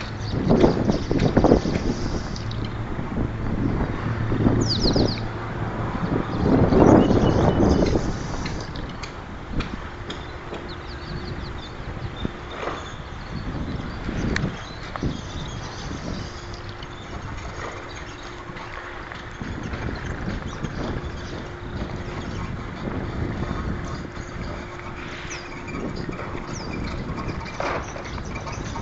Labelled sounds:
Blue-and-white Swallow (Pygochelidon cyanoleuca)